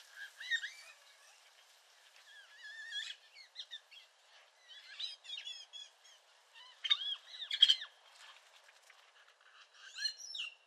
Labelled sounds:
Great-tailed Grackle (Quiscalus mexicanus)